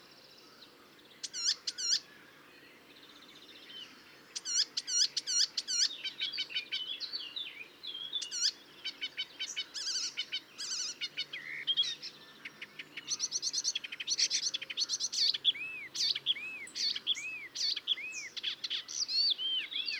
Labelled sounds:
Icterine Warbler (Hippolais icterina)
- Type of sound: song